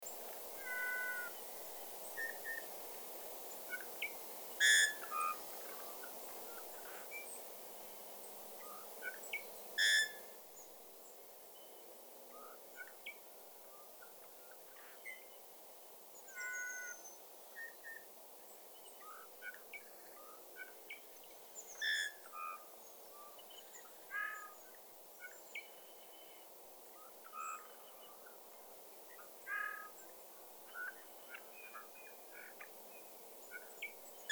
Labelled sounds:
Eurasian Bullfinch (Pyrrhula pyrrhula)
- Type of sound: song
- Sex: male
- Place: Hosbjor, Ringsaker, County of Hedmark, Norway
- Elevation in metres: 520
- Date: 2013-03-05 16:30